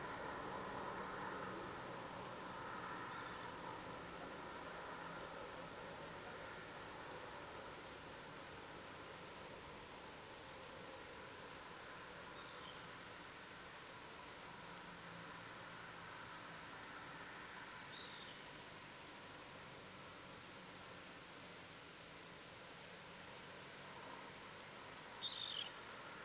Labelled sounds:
Water Rail (Rallus aquaticus)
- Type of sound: nocturnal flight call
- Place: Les Molières, Essonne, Île-de-France, France
- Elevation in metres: 170
- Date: 2018-04-18 01:30
- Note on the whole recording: Nocturnal flight